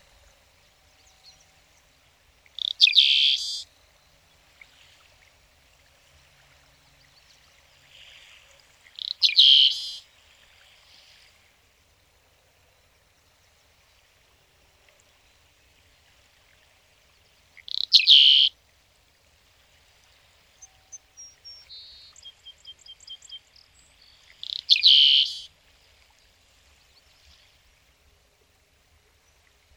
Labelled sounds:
Seaside Sparrow (Ammospiza maritima)
- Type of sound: song